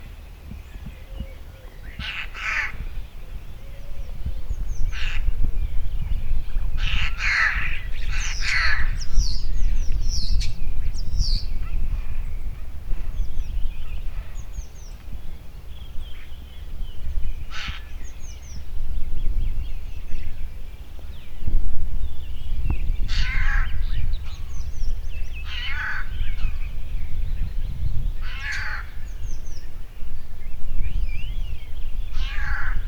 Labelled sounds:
Eurasian Jay (Garrulus glandarius)
- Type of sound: call
- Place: Uppsala, Uppsala County, Sweden
- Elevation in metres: 10
- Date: 2022-04-15 07:30